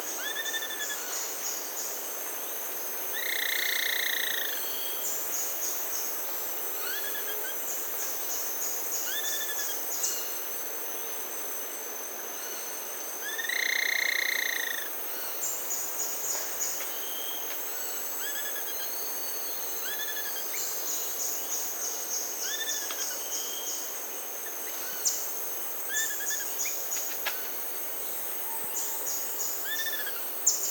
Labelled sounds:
Spot-crowned Antvireo (Dysithamnus puncticeps)
- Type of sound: call
- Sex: female
- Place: Achiote, Colón, Panama
- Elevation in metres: 10
- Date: 2019-02-11 10:00